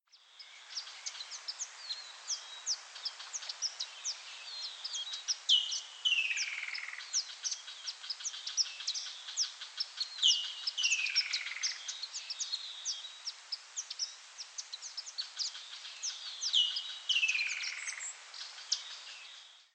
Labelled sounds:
Brown Firefinch (Lagonosticta nitidula)
- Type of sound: alarm call, call
- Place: Nambwa Campsite / Island, Zambezi Region, Namibia
- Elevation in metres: 950
- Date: 1999-12-10 07:30
- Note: Brown Firefinch calls are the high-pitched, sharp, single vocalizations (3kHz-8kHz, descending rapidly from start to finish of individual call notes) throughout the recording. Original recording analogue; converted to digital. Recording modified slightly, using high pass and low pass filtering, as well as slight amplification